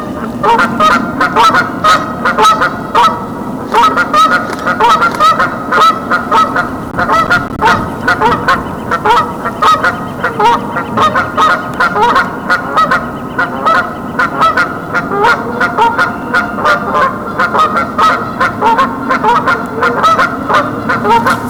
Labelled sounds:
Canada Goose (Branta canadensis)
- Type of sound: alarm call
- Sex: male
- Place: Sainte-Dorothée Woods (near Laval), Laval, Québec, Canada
- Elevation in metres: 40
- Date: 2024-04-17 08:00
- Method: in the hand